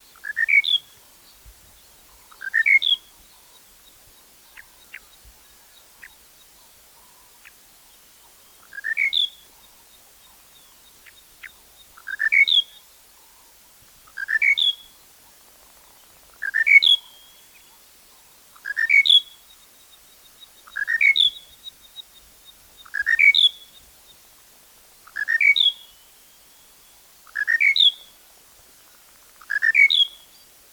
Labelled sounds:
Monotonous Lark (Mirafra passerina)
- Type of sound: song
- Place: Ezulu, Grahamstown, Western District, Eastern Cape, South Africa
- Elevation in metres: 460
- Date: 2017-11-24 15:30
- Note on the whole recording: One of the overshoot/vagrant birds (two birds seen)